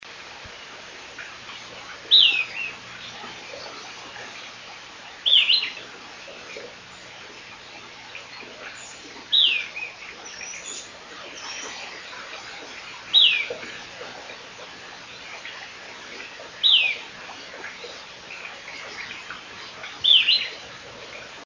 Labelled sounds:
Euler's Flycatcher (Lathrotriccus euleri)
- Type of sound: song
- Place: Barbalha, Chapado do Araripe, south of Ceará State., Brazil
- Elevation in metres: 650
- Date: 2004-09-27